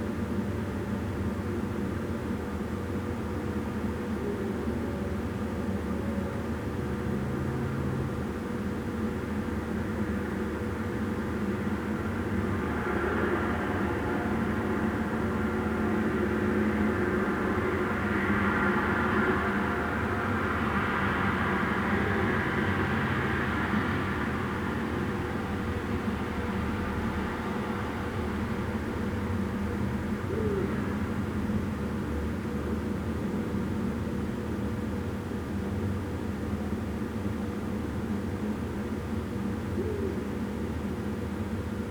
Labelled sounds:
Eurasian Eagle-Owl (Bubo bubo)
- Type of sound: song